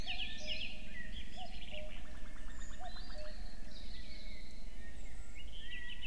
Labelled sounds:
Common Cuckoo (Cuculus canorus)
- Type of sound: song
- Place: Bishops Wood, near Chipnall, Shropshire/Staffordshire, England, United Kingdom
- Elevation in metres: 140
- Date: 2020-05-11 21:00